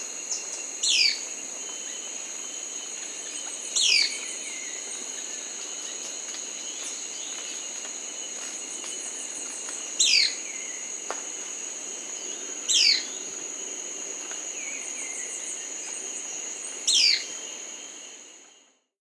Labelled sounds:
White-bearded Manakin (Manacus manacus)
- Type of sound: call
- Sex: male
- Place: Rio Claro, Doradal, Antioquia, Colombia
- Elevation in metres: 400
- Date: 2018-07-15 10:30